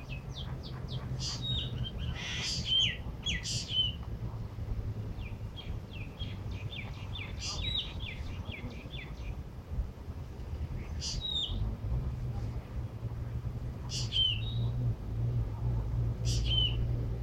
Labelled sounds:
Black Drongo (Dicrurus macrocercus)
- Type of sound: call